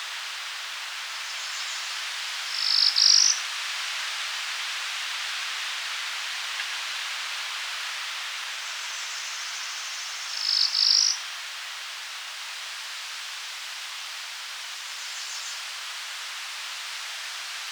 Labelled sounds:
Cerulean Warbler (Setophaga cerulea)
- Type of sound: song